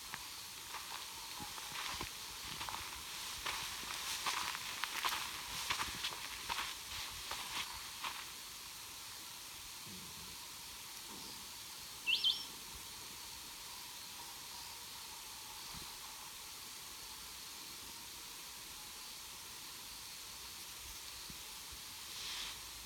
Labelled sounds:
Chilean Tinamou (Nothoprocta perdicaria)
- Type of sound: song